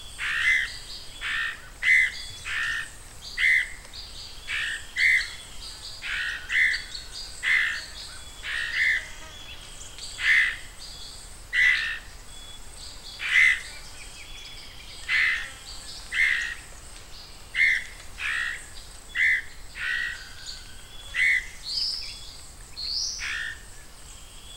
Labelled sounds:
Spot-breasted Antvireo (Dysithamnus stictothorax)
- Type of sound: call